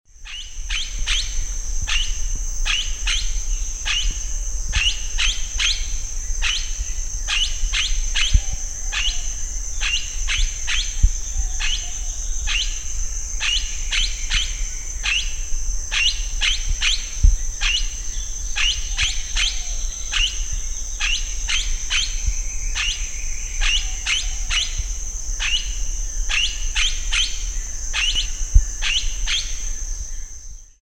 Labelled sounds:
Blue-headed Parrot (Pionus menstruus)
- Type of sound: Call?
- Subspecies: menstruus
- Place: ARCC, Madre de Dios, Peru
- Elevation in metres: 150
- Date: 2009-07-30 16:30